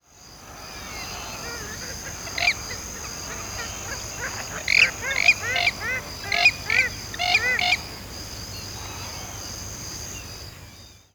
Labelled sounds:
Western Swamphen (Porphyrio porphyrio)
- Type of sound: call
- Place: Marjal dels Moros (Sagunt), Valencia, Comunidad Valenciana, Spain
- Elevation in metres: 0
- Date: 2020-07-07 06:22
- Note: Grabado en un carrizal denso sobre lámina de agua